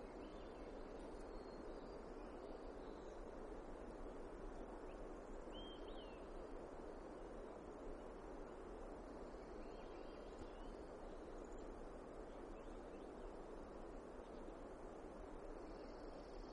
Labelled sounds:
Olive-sided Flycatcher (Contopus cooperi)
- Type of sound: song